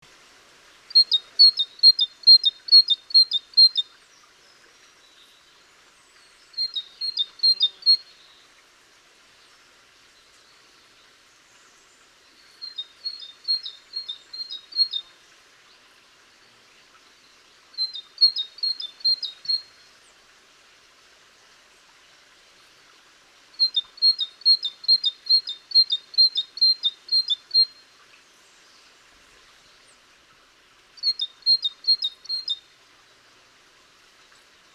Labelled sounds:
Great Tit (Parus major)
- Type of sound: automnal song, song
- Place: Val-Maravel, Drome, Rhone-Alpes, France
- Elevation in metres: 1100
- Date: 2013-11-01 12:30